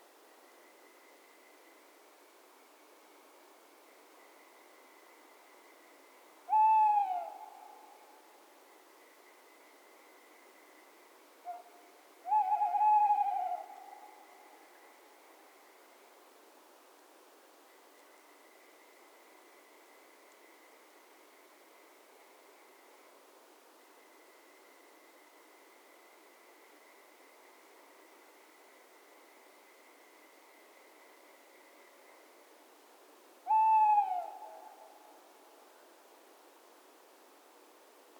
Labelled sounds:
Tawny Owl (Strix aluco)
- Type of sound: song